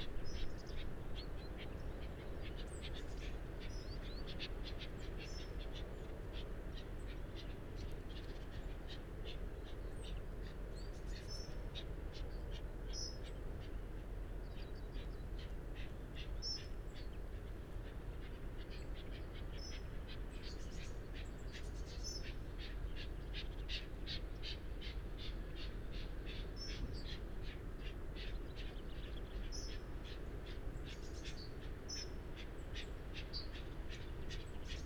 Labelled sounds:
Red-legged Partridge (Alectoris rufa)
- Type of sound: call